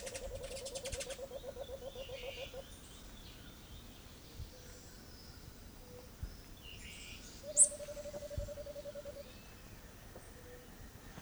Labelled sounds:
Red-headed Barbet (Eubucco bourcierii)